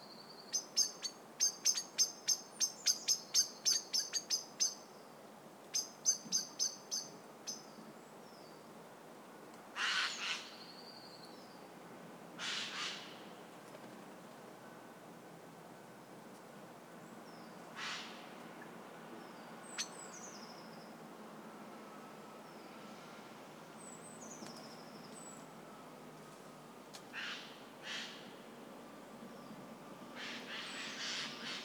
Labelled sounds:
Common Blackbird (Turdus merula)